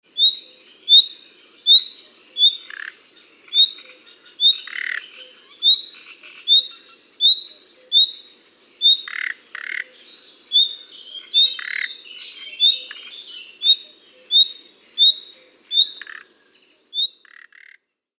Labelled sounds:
Common Nightingale (Luscinia megarhynchos)
- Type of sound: alarm call
- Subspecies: megarhynchos
- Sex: male
- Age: adult
- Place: Złotoryja (near Kopacz), Powiat złotoryjski, Dolnośląskie, Poland
- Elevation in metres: 180
- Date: 2022-06-04 06:00